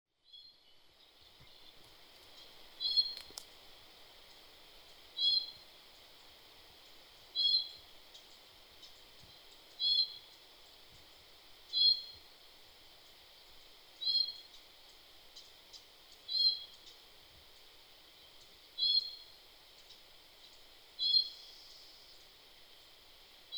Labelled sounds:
Brown-backed Solitaire (Myadestes occidentalis)
- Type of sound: call
- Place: Parque Nacional Montecristo, El Salvador
- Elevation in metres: 1900
- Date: 2014-11-05 06:30